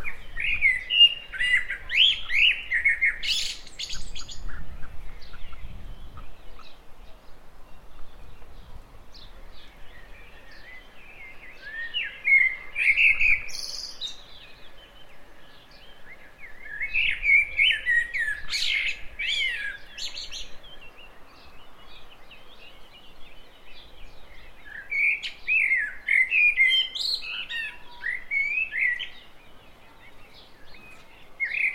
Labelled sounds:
Common Blackbird (Turdus merula)
- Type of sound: song